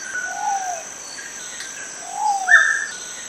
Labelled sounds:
Ruddy Pigeon (Patagioenas subvinacea)
- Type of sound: song
- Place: Presidente Figueiredo, Amazonas, Brazil
- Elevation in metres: 70
- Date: 2019-08-01 9:57